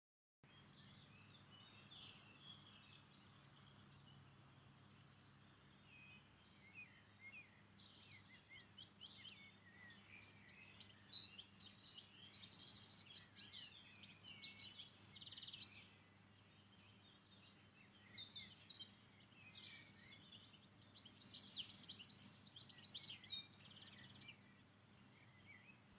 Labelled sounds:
European Goldfinch (Carduelis carduelis)
- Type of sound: song
- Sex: male
- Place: S.P.60 Di Fronte Sorgente Verna, Provincia di Arezzo, Toscana, Italy
- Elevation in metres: 550
- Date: 2020-06-23 16:00